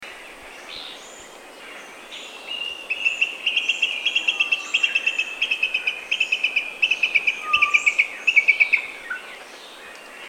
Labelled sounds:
Moustached Tinkerbird (Pogoniulus leucomystax)
- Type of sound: song
- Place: Chowo Forest patch, Nyika NP, Zambia
- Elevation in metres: 2200
- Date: 2015-12-01 06:41